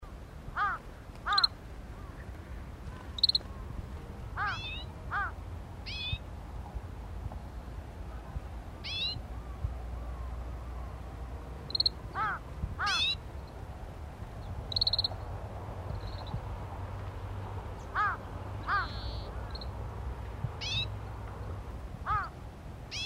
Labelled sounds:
Grey-capped Greenfinch (Chloris sinica)
- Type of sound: alarm call, call
- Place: Kunashir Is., Sahalinskaya oblast', Russian Federation
- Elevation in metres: 0
- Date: 2013-07-19 14:00